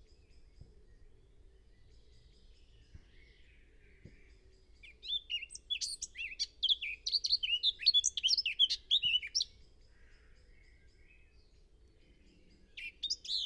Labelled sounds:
Eurasian Blackcap (Sylvia atricapilla)
- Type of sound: song